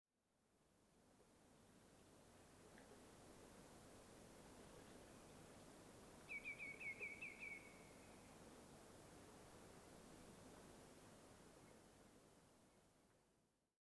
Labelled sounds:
Common Greenshank (Tringa nebularia)
- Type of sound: nocturnal flight call
- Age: adult
- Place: Rùm, Highland Council, Scotland, United Kingdom
- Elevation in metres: 10
- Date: 2021-05-01 22:17